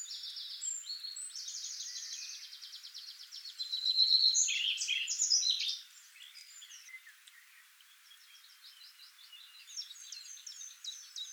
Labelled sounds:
Common Redstart (Phoenicurus phoenicurus)
- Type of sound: song